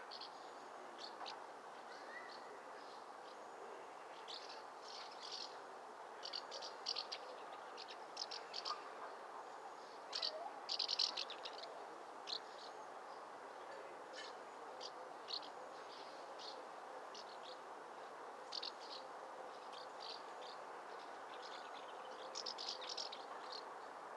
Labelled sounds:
Common House Martin (Delichon urbicum)
- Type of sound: flight call